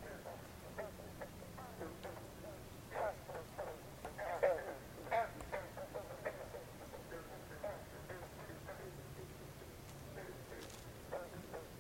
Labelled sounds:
Bronze Frog (Aquarana clamitans)
- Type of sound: advertisement call